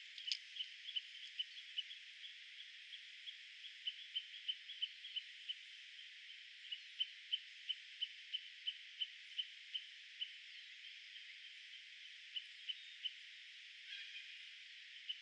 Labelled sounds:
Smoke-colored Pewee (Contopus fumigatus)
- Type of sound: song